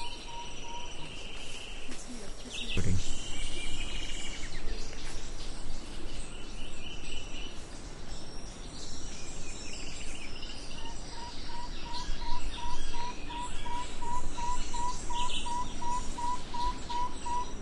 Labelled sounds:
Spotted Bamboowren (Psilorhamphus guttatus)
- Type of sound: song